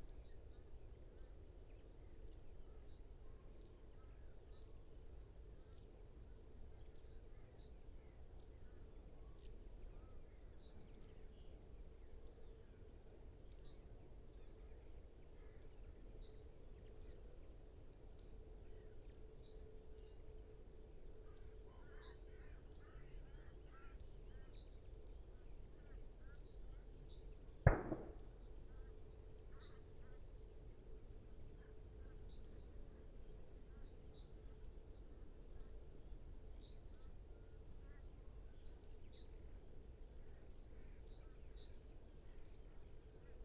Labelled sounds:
Dunnock (Prunella modularis)
- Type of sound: call